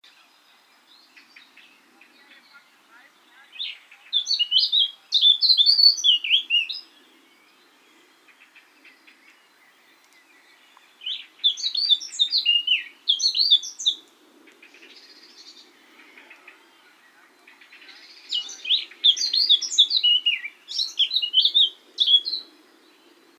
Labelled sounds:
Eurasian Blackcap (Sylvia atricapilla)
- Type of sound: song
- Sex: male
- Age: adult
- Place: Leverkusen. Wupperaue zwischen Rheindorf und Gut Reuschenberg., Germany
- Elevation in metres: 40
- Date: 2022-05-07 10:23